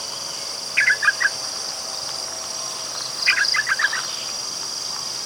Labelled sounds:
Yellow-vented Bulbul (Pycnonotus goiavier)
- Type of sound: call
- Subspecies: jambu
- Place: Tambon Bang Kacha, Amphoe Mueang Chanthaburi, Chang Wat Chanthaburi, Thailand
- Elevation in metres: 0
- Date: 2019-08-18 09:30